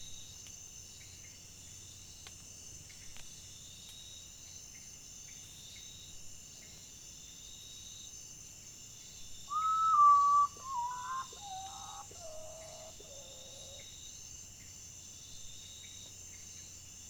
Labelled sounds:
Common Potoo (Nyctibius griseus)
- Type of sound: song